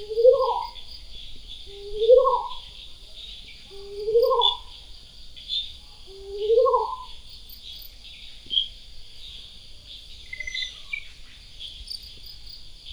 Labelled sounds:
Mottled Wood Owl (Strix ocellata)
- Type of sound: call
- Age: adult
- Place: Kodassery, Thrissur, Kerala, India
- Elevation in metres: 30
- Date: 2021-07-04 17:00